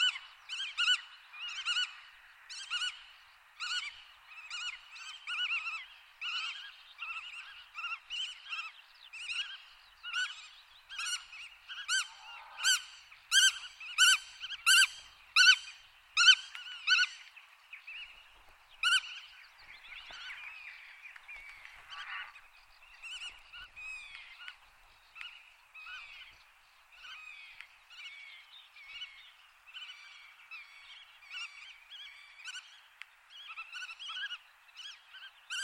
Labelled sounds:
Black-tailed Godwit (Limosa limosa)